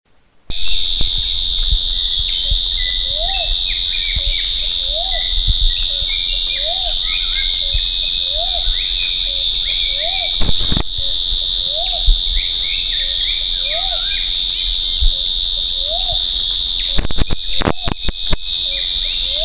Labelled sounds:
Philippine Cuckoo-Dove (Macropygia tenuirostris)
- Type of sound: song
- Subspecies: borneensis
- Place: Sarawak, unspecified location, Malaysia
- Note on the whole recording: Recorded by James Eaton. Info on date and place of recording will be added later